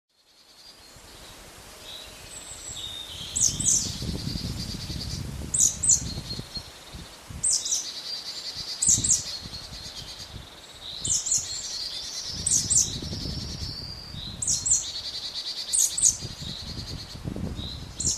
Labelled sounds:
Marsh Tit (Poecile palustris)
- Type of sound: call
- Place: Mt. Subasio Regional Park, Umbria Region, Italy
- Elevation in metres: 600
- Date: 2016-06-03 11:30
- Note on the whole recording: Two types of calls from a couple of birds among the trees